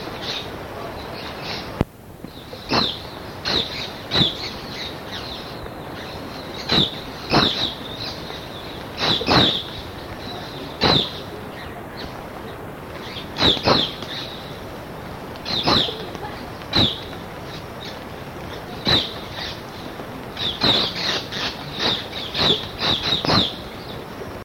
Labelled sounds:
Plain Parakeet (Brotogeris tirica)
- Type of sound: song